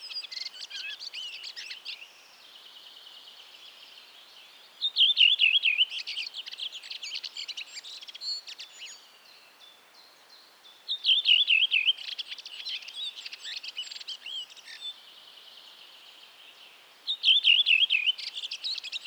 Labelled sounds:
Redwing (Turdus iliacus)
- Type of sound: song